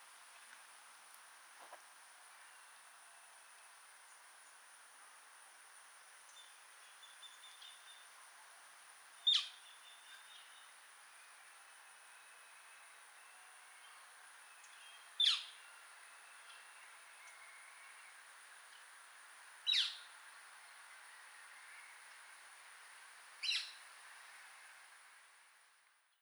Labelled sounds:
Rose-ringed Parakeet (Psittacula krameri)
- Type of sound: call